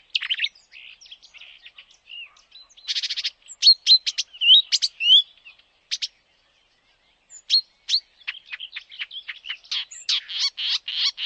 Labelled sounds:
Marsh Warbler (Acrocephalus palustris)